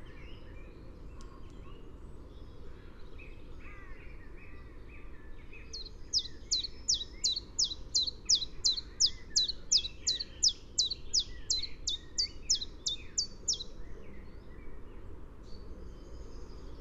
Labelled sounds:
Common Chiffchaff (Phylloscopus collybita)
- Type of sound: song